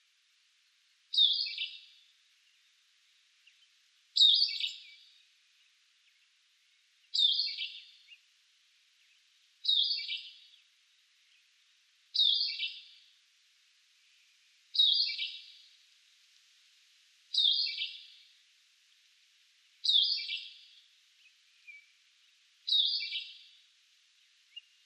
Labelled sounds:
Sulphur-bellied Flycatcher (Myiodynastes luteiventris)
- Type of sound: dawn song